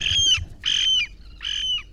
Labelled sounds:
Willet (Tringa semipalmata)
- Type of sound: alarm call, begging call, flight call
- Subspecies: inornata
- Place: Topolobampo, Ahome, Sinaloa, Mexico
- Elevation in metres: 0
- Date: 2019-08-05 12:00